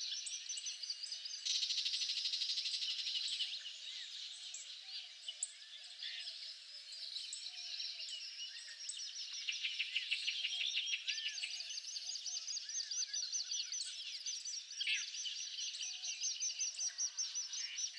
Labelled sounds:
Least Grebe (Tachybaptus dominicus)
- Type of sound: begging call